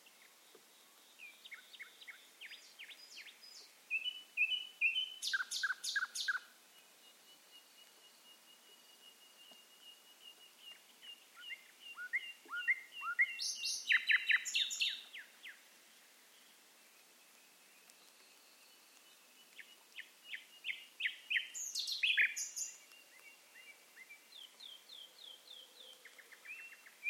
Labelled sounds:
Common Nightingale (Luscinia megarhynchos)
- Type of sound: song